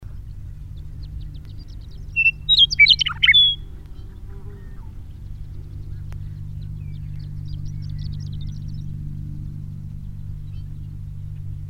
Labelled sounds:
Western Meadowlark (Sturnella neglecta)
- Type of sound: song
- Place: Dyson Lane, Sierra Valley, California, United States
- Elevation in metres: 1500
- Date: 2000-06-11 09:38